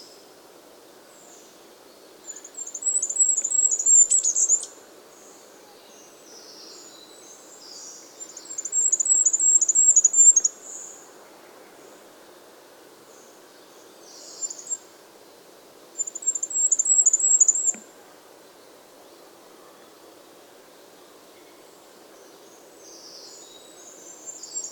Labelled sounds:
Goldcrest (Regulus regulus)
- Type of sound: song